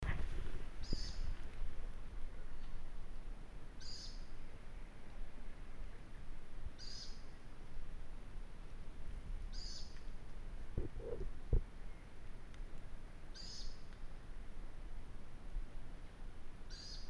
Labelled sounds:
Tawny Owl (Strix aluco)
- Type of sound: begging call
- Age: juvenile
- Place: Gmina Świątki (near Gołogóra), olsztyński, warmińsko-mazurskie, Poland
- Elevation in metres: 100
- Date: 2019-05-25 00:30